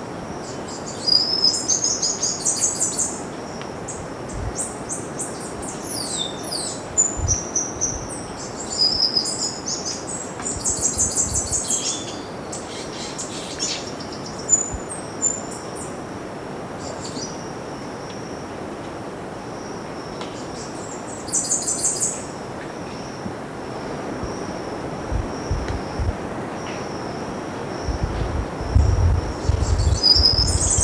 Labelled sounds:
Slate-colored Seedeater (Sporophila schistacea)
- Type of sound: song